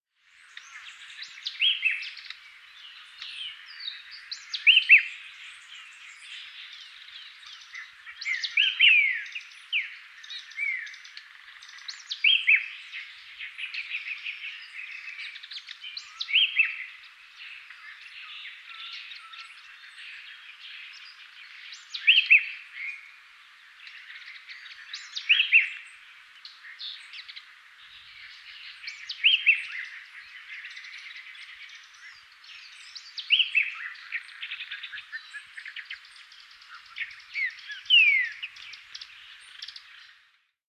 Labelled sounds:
Streaked Saltator (Saltator striatipectus)
- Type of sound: song
- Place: Bosque Pomac, Lambayeque, Peru
- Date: 2007-12-24 10:30
- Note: ID certainty 100%. (Archiv. tape 521 side A track 27 seq. A)